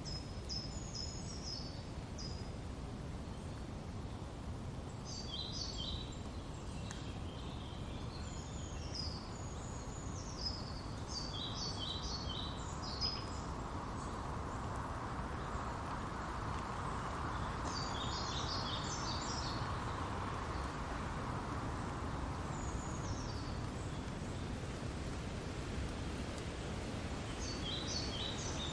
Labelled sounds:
European Pied Flycatcher (Ficedula hypoleuca)
- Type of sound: song